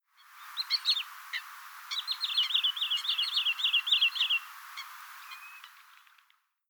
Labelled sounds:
Wood Sandpiper (Tringa glareola)
- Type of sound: call
- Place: Landje van Geijsel (near Ouderkerk aan de Amstel), Ouder-Amstel, Noord-Holland, Netherlands
- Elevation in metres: 0
- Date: 2019-05-07 12:00
- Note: reaction to other Wood Sandpiper that landed near its feeding range